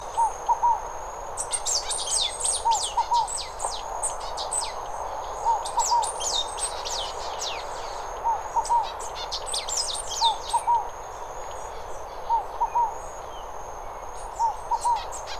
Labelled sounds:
Scaled Dove (Columbina squammata)
- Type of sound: song
- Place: Laguna Unare, Anzoategui 0 -, Venezuela
- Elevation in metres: 20
- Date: 2002-08-04 06:30